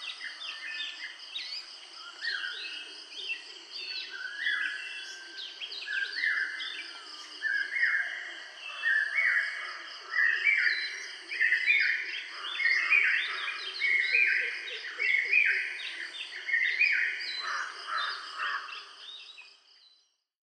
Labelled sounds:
Common Hawk-Cuckoo (Hierococcyx varius)